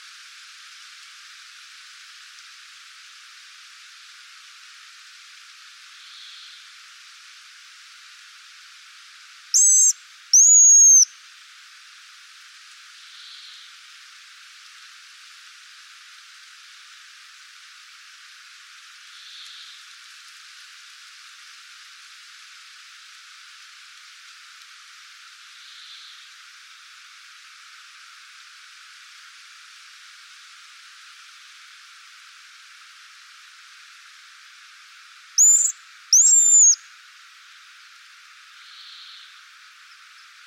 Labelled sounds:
Eurasian Pygmy Owl (Glaucidium passerinum)
- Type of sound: begging call